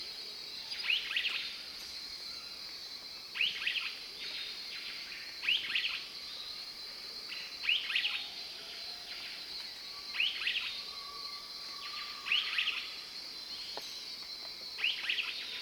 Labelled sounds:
Streaked Flycatcher (Myiodynastes maculatus)
- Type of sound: dawn song
- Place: Bella Flor (near Puerto Rico), Manuripi, Pando Department, Bolivia
- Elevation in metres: 180
- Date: 2021-10-20 05:40